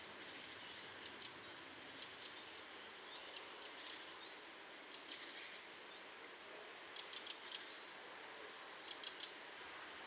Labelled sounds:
Eurasian Wren (Troglodytes troglodytes)
- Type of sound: alarm call